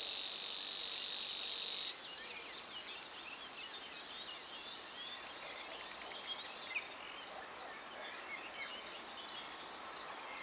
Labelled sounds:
Savi's Warbler (Locustella luscinioides)